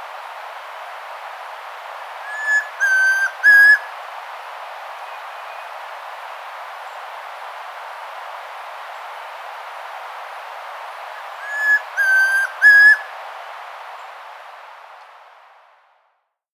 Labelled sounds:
Chestnut-crowned Antpitta (Grallaria ruficapilla)
- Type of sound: song